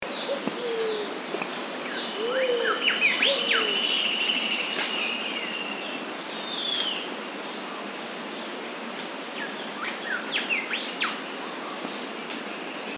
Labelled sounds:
Yellow-throated Whistler (Pachycephala macrorhyncha)
- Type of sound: song
- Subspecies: fuscoflava
- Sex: male
- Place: Tanimbar Islands: Site 1 Yamdena, Maluku, Indonesia
- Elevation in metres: 60
- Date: 2013-10-31 10:00